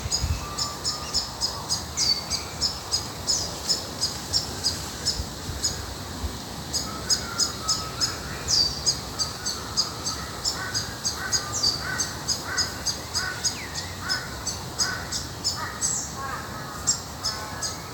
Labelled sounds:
Grey Fantail (Rhipidura albiscapa)
- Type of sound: call
- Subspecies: alisteri
- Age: adult
- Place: Aspley, Brisbane City, Queensland, Australia
- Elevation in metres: 30
- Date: 2020-07-06 10:16